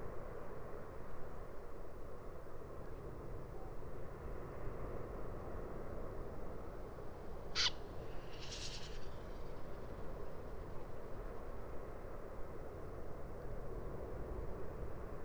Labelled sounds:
Common Snipe (Gallinago gallinago)
- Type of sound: flight call
- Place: Tacumshin Lake (East End), County Wexford, Ireland
- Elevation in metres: 0
- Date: 2023-12-01 20:30
- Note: Nocturnal. One call then wingbeats